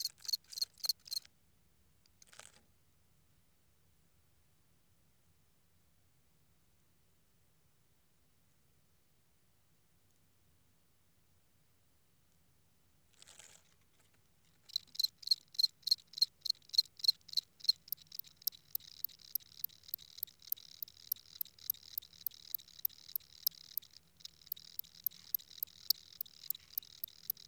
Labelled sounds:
Field Cricket (Gryllus campestris)
- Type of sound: courtship song